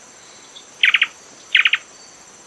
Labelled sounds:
Rusty-backed Antwren (Formicivora rufa)
- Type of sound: song
- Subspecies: chapmani
- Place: Piscicultura - Goiânia, Goiânia, Goiás, Brazil
- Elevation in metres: 700
- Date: 2018-12-23 16:38